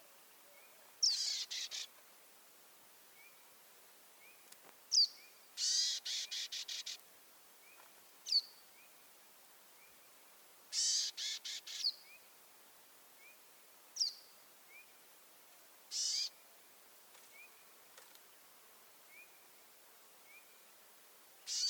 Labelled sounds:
Black-tailed Gnatcatcher (Polioptila melanura)
- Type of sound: call